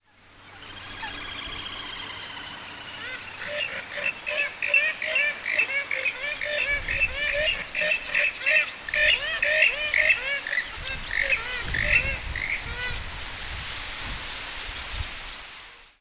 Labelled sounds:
Western Swamphen (Porphyrio porphyrio)
- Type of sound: call
- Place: Marjal dels Moros (Sagunt), Valencia, Comunidad Valenciana, Spain
- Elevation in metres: 0
- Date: 2020-06-11 11:20
- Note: Dos aves interactuando. Grabado en una zona inundada con isletas de carrizal y Tamarix